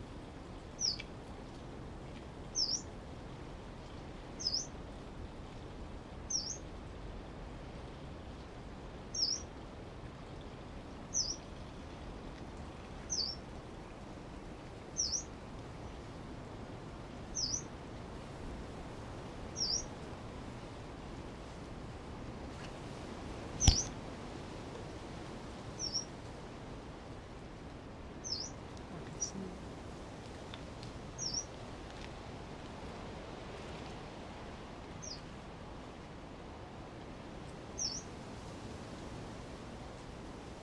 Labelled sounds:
Yellow-browed Warbler (Phylloscopus inornatus)
- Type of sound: call